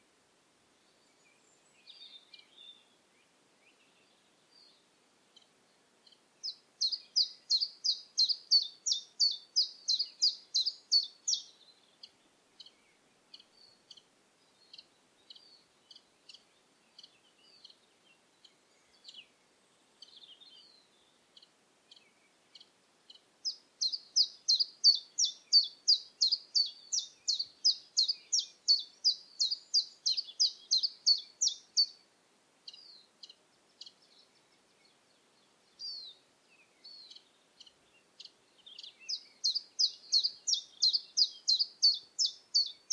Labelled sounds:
Common Chiffchaff (Phylloscopus collybita)
- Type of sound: song
- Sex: male
- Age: adult
- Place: Gmina Nawojowa (near Złotne), nowosądecki, Małopolskie, Poland
- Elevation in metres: 600
- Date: 2022-06-04 20:30